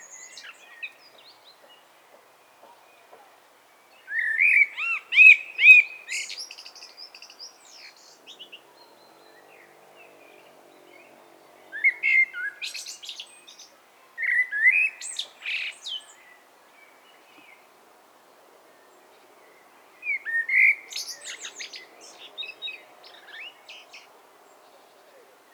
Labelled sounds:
Common Blackbird (Turdus merula)
- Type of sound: song